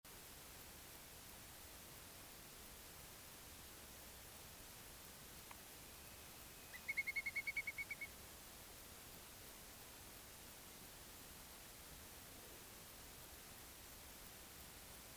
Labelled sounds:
Eurasian Whimbrel (Numenius phaeopus)
- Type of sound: alarm call, call, song
- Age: adult
- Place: Skaw, Whalsay, Shetland, Scotland, United Kingdom
- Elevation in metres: 30
- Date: 2021-06-02 22:30
- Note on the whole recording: Audiomoth recording of breeding birds, including wingbeats and call of Arctic Skua